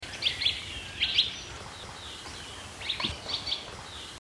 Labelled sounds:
Yellow-streaked Greenbul (Phyllastrephus flavostriatus)
- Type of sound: call
- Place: Woodbush Forest, Limpopo, South Africa
- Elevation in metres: 1426
- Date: 2003-10-11